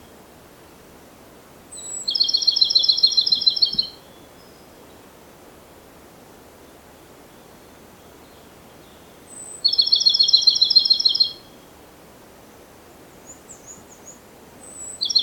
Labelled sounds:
Bachman's Sparrow (Peucaea aestivalis)
- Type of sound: song